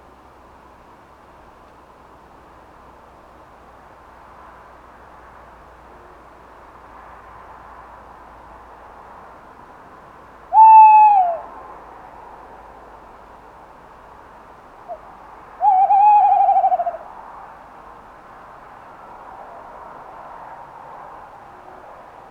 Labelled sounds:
Tawny Owl (Strix aluco)
- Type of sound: song